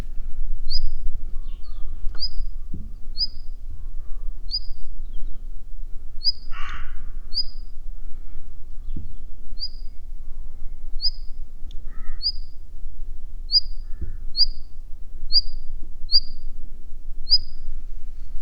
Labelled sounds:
Red-flanked Bluetail (Tarsiger cyanurus)
- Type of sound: call
- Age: adult
- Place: Bogdain Khid, Bayanzu'rx, Ulaanbaatar, Mongolia
- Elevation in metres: 1800
- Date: 2023-05-21 17:41